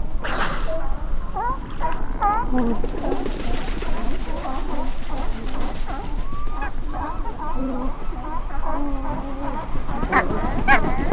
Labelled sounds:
Pelagic Cormorant (Urile pelagicus)
- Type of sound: call